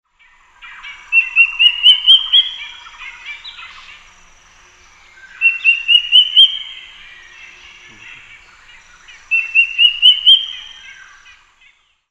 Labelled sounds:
Fork-tailed Drongo-Cuckoo (Surniculus dicruroides)
- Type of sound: song
- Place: Nameri National Park, Assam, India
- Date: 2007-04-01